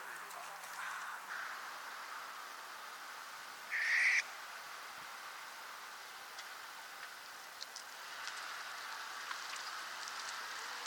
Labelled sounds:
American Barn Owl (Tyto furcata)
- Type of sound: flight call
- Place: Boyd Lake State Park, Larimer County, Colorado, United States
- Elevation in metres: 1500
- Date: 2017-05-09 21:00
- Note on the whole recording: Three calls given in flight. Recording amplified and filtered for clarity